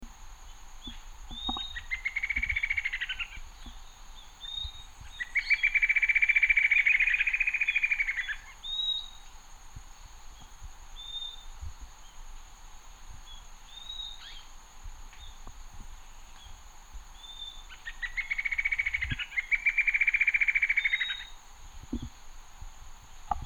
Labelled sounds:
Bahia Antwren (Herpsilochmus pileatus)
- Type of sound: song
- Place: Estação Veracruz, Porto Seguro, BA, Brazil
- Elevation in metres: 70
- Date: 2012-05-13 06:30
- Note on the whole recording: FNJV 29804 - Casa da Floresta